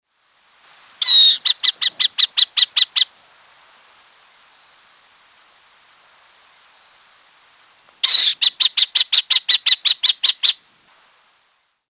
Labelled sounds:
Burrowing Owl (Athene cunicularia)
- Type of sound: song
- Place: El Relincho, Ecilda Paulier, San Jose, Uruguay
- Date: 2004-01-20